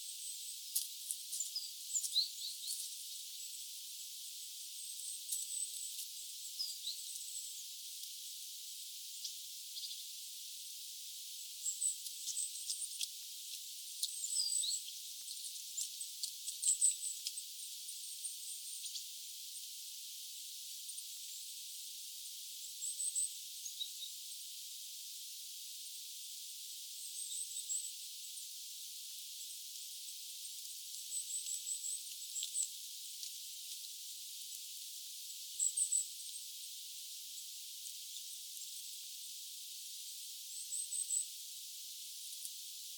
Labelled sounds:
Goldcrest (Regulus regulus)
- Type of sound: call